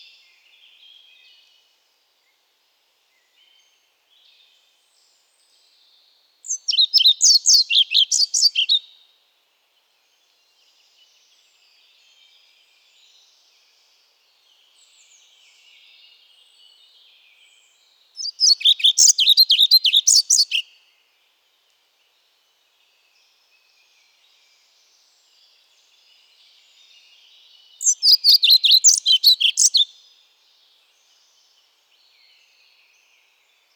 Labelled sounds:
European Pied Flycatcher (Ficedula hypoleuca)
- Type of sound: song